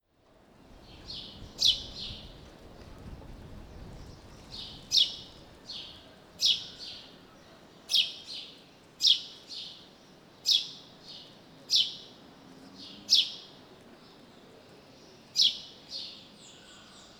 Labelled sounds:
House Sparrow (Passer domesticus)
- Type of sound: call
- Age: juvenile
- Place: Azores, São Miguel Island, Povoação, Nossa Senhora dos Remédios, Portugal
- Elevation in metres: 200
- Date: 2015-07-02 07:00
- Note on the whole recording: A fledgeling calling from the ground